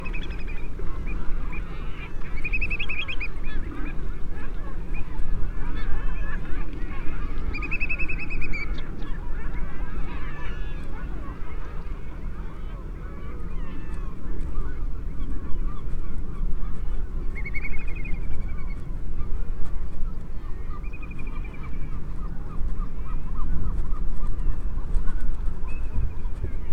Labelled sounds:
Eurasian Whimbrel (Numenius phaeopus)
- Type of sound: flight call
- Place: Suffolk Coastal District, Suffolk, England, United Kingdom
- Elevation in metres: 0
- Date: 2010-05-10 19:53